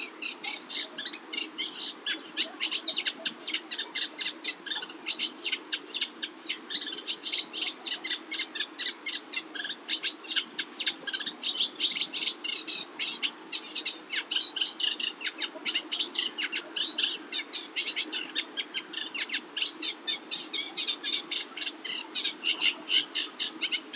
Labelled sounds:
Eurasian Reed Warbler (Acrocephalus scirpaceus)
- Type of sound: song